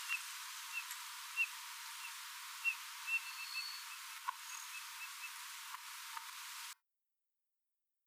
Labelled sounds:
Spotted Nothura (Nothura maculosa)
- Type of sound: song
- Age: adult
- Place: Jaboticabal, São Paulo, Brazil
- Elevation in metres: 650
- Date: 2020-12-25 07:32